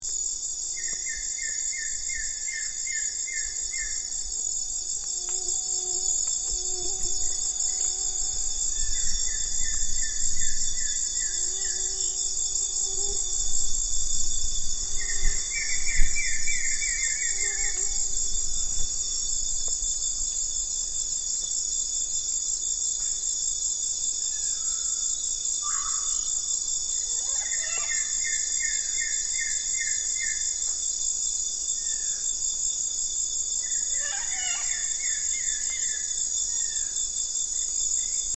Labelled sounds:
Goeldi's Antbird (Myrmeciza goeldii)
- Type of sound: song
- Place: Manu Learning Center, Madre de Dios, Peru
- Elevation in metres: 500
- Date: 2011-06-05 17:13
- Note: A pair of individuals, duetting(?)